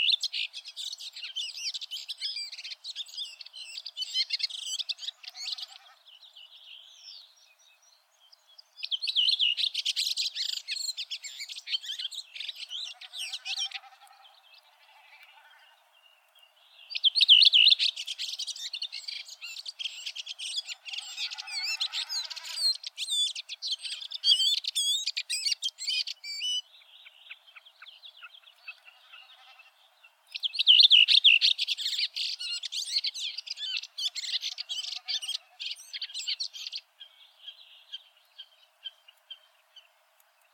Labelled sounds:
Redwing (Turdus iliacus)
- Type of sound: song